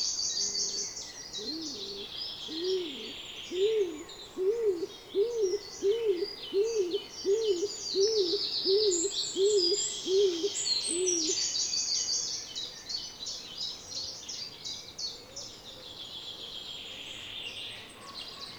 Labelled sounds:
Stock Dove (Columba oenas)
- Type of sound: song